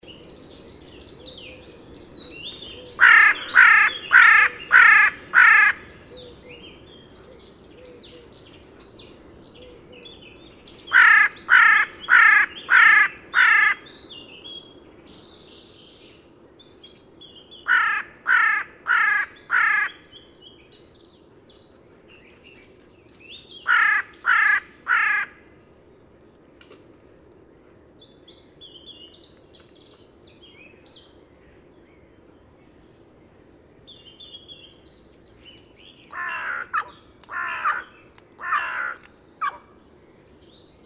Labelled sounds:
Carrion Crow (Corvus corone)
- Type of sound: call
- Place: Estany d'Ivars-Vilasana, El Pla d'Urgell, Catalunya, Spain
- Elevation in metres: 240
- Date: 2019-04-13 09:00
- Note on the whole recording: Bird in a group of three individuals calling perched on a poplar, finally it flies away